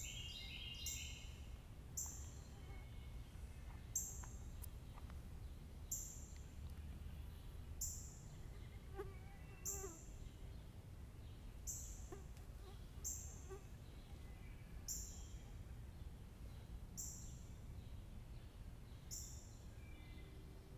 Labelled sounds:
Northern Cardinal (Cardinalis cardinalis)
- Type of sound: call